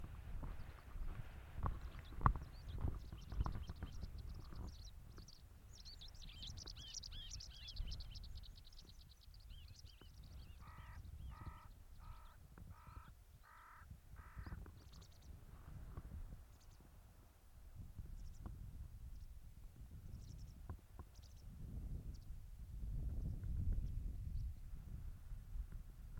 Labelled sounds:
White Wagtail (Motacilla alba)
- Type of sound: call, flight call, song
- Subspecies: yarrellii
- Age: adult
- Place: Kilmory, Isle of Rum, Scotland, United Kingdom
- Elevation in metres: 10
- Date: 2021-04-12 14:16
- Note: 3+ birds